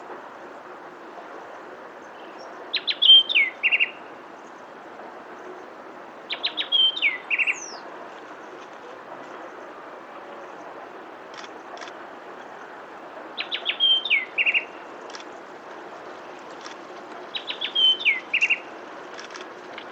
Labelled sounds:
Bar-winged Wood Wren (Henicorhina leucoptera)
- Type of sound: song
- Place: Chinapintza, Cordillera del Condor, Zamora-Chinchipe, Ecuador
- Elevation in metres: 1700
- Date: 2013-08-30 10:00
- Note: In stunted forest on a ridge above Reina del Cisne. Gave five different calls/songs within about 10-15 minutes that we watched it. Same as XC174998 a few minutes later